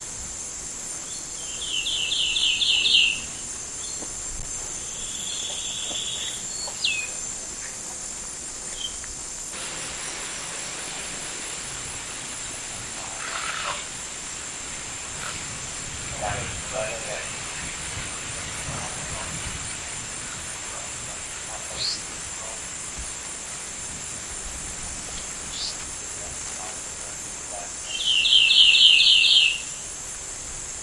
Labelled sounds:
Moluccan Flycatcher (Myiagra galeata)
- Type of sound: song
- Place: Weda, Central Halmahera, North Maluku, Indonesia
- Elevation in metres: 80
- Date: 2014-09-21 15:00